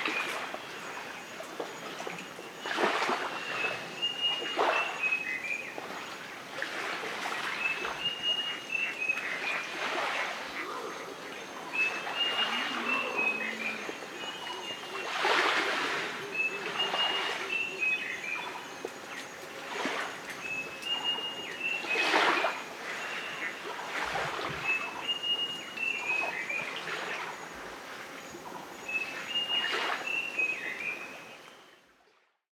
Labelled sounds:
Rusty Mouse-warbler (Origma murina)
- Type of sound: song